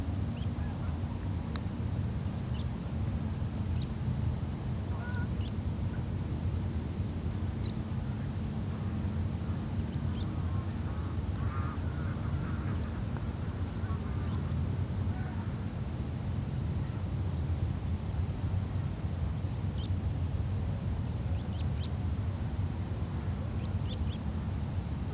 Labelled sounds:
Meadow Pipit (Anthus pratensis)
- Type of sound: call, flight call
- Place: Arrondissement Antwerpen (near Kalmthout), Antwerp, Flanders, Belgium
- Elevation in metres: 20
- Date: 2023-09-16 09:00